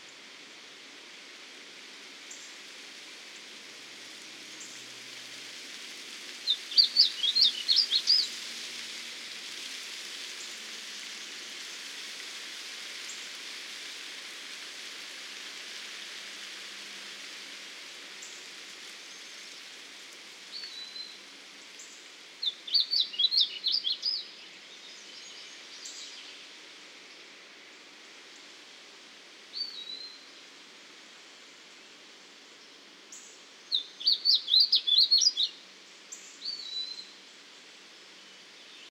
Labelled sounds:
Painted Bunting (Passerina ciris)
- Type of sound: song